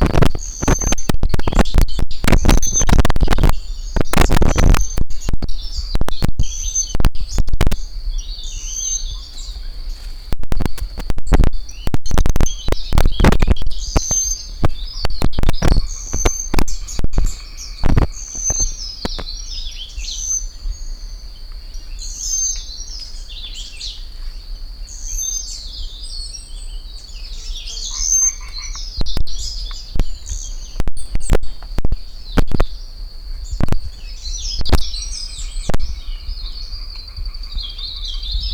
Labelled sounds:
Taliabu Bush Warbler (Locustella portenta)
- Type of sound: song